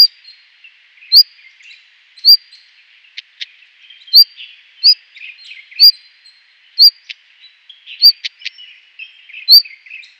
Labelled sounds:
Red-flanked Bluetail (Tarsiger cyanurus)
- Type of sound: song